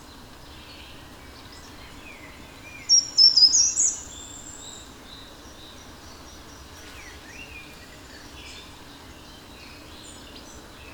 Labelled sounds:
Short-toed Treecreeper (Certhia brachydactyla)
- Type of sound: song
- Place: Séméac, Hautes-Pyrénées, Occitanie, France
- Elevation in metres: 340
- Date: 2019-04-15 08:00
- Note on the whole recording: Tascam DR05 et Wildtronics parabole